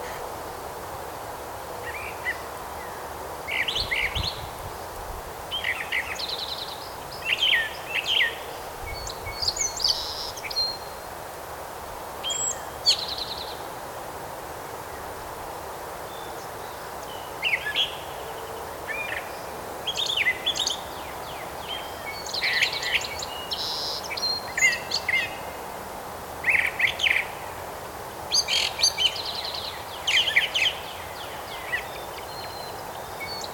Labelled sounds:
Brown Thrasher (Toxostoma rufum)
- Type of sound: song